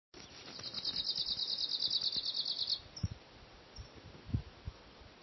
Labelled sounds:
Arctic Warbler (Phylloscopus borealis)
- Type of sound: song
- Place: Jokkmokk Municipality, Norrbottens län, Sweden
- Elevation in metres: 550
- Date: 2022-06-28 16:00